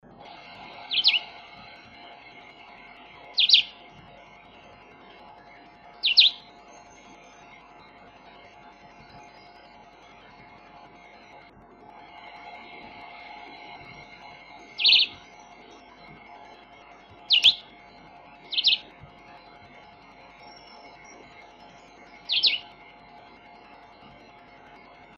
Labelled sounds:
Chivi Vireo (Vireo chivi)
- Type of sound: call
- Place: Palmar Largo, Formosa, Argentina
- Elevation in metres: 200
- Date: 2007-01-26 09:45